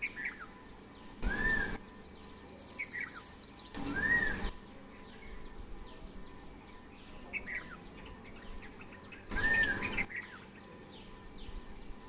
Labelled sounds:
White-bellied Drongo (Dicrurus caerulescens)
- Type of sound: begging call
- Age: juvenile
- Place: Salim Ali Centre for Ornithology and Natural History, Anaikatti, Coimbatore, Tamil Nadu, India
- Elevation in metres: 650
- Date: 2021-04-30 11:30
- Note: The wailing notes (of begging?) by this juvenile/subadult were amplified in this recording to increase audibility